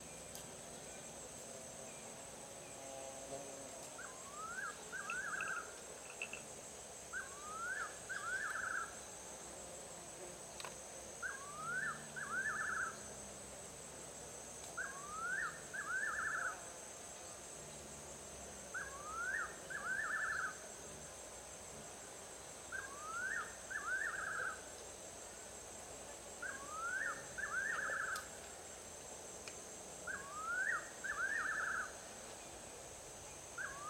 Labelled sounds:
Fiery-necked Nightjar (Caprimulgus pectoralis)
- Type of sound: song
- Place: Hoedspruit, South Africa
- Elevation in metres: 550
- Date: 2020-09-16 18:30